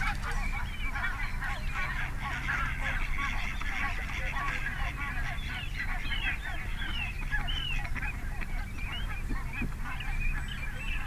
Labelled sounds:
Barnacle Goose (Branta leucopsis)